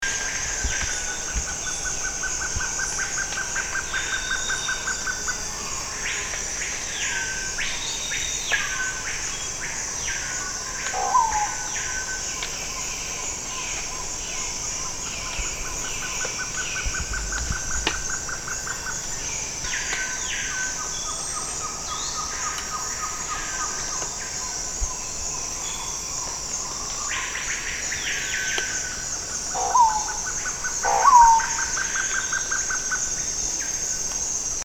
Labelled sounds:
Guianan Trogon (Trogon violaceus)
- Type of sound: song
- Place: Itacoatiara, Itacoatiara, Amazonas, Brazil
- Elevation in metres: 20
- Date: 2019-06-07 07:00